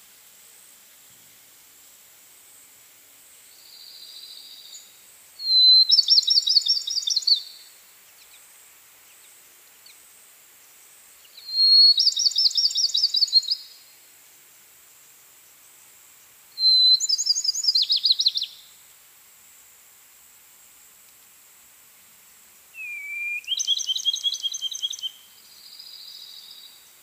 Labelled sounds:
Bachman's Sparrow (Peucaea aestivalis)
- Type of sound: song